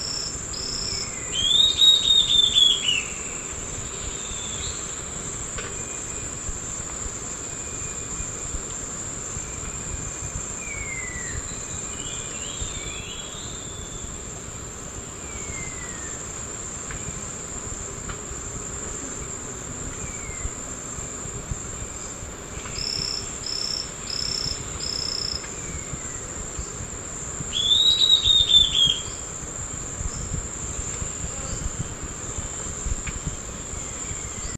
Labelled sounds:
Pacific Flatbill (Rhynchocyclus pacificus)
- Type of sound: song